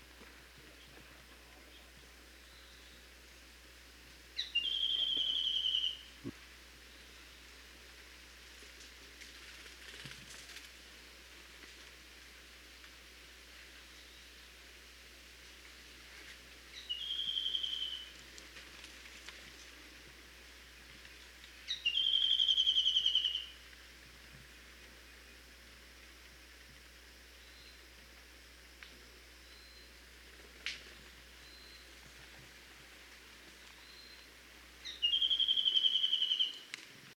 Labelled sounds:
Trilling Gnatwren (Ramphocaenus melanurus)